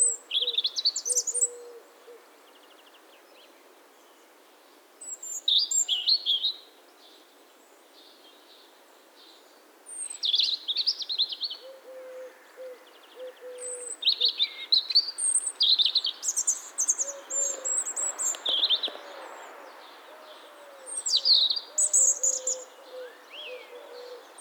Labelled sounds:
European Robin (Erithacus rubecula)
- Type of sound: song